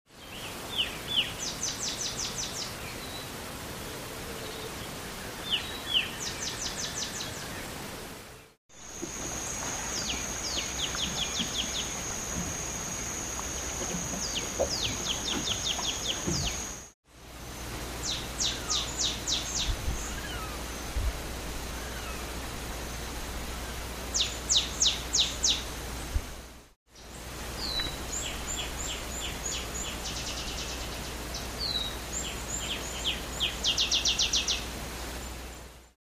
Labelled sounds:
Green-backed Sparrow (Arremonops chloronotus)
- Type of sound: song
- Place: Lamanai Outpost Lodge, Belize
- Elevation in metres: 20
- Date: 2011-03-27
- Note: Four song samples